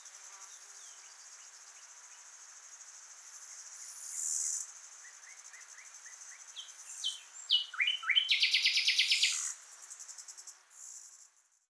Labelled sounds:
Common Nightingale (Luscinia megarhynchos)
- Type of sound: song